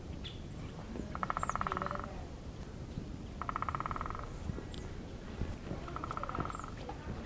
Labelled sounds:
Syrian Woodpecker (Dendrocopos syriacus)
- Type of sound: bird
- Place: Tehran, Shemiranat, Tehran Province, Iran
- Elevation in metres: 1900
- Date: 2016-12-22 09:00
- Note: The mic level is 10, so some noise (fff) will be heard, but you clearly will hear 3 woodpeckers sounds in this file